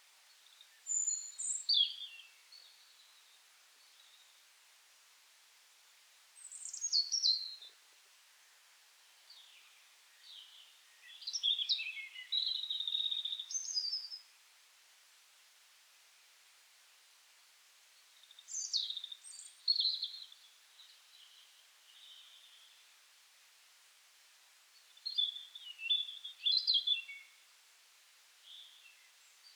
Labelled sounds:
European Robin (Erithacus rubecula)
- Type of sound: song